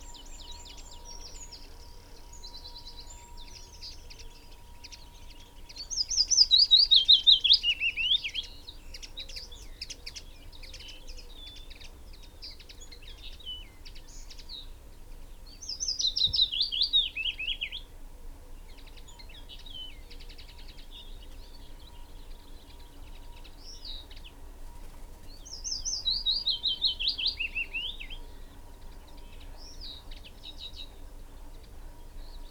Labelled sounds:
Willow Warbler (Phylloscopus trochilus)
- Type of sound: song